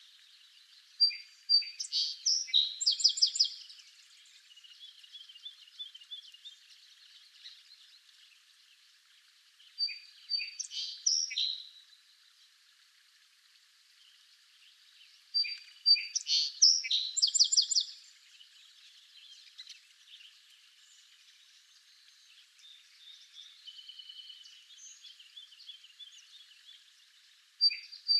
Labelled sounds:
Song Sparrow (Melospiza melodia)
- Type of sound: song